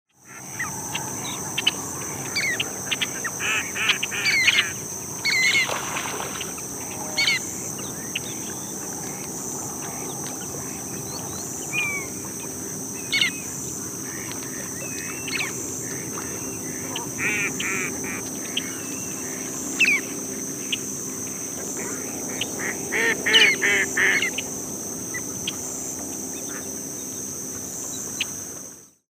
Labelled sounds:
Short-billed Dowitcher (Limnodromus griseus)
- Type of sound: call
- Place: Gator Creek, Merritt Island NWR, Brevard County, Florida, United States
- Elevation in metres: 0
- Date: 2016-09-04 07:29
- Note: just the high-pitched calls, from pair